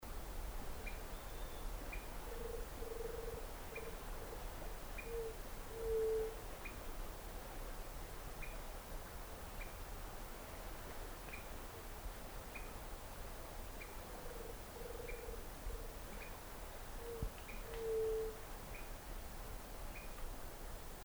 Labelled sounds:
White-tipped Dove (Leptotila verreauxi)
- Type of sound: song
- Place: Campo Avalos, Estancia San Pedro-rio Uruguay, Monte Caseros, Corrientes, Argentina
- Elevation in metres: 80
- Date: 2010-08-18